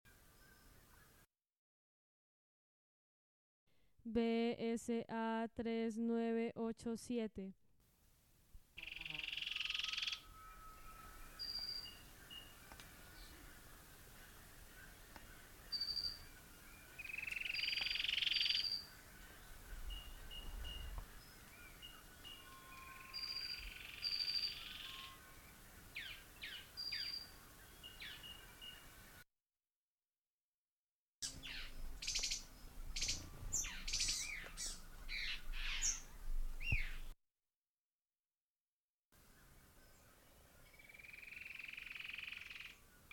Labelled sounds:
Cherrie's Antwren (Myrmotherula cherriei)